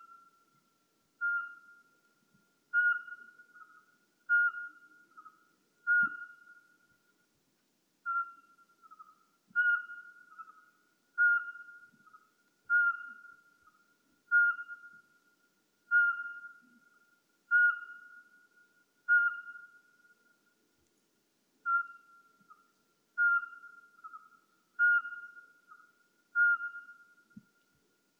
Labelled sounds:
Eurasian Pygmy Owl (Glaucidium passerinum)
- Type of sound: song